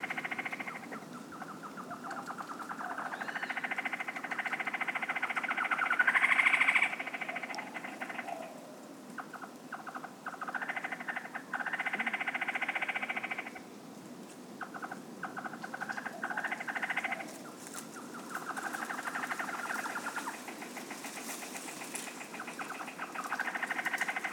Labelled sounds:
Black-headed Trogon (Trogon melanocephalus)
- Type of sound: call
- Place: Santa Cruz-Ostional, Guanacaste Province, Costa Rica
- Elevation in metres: 70
- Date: 2018-03-11 16:30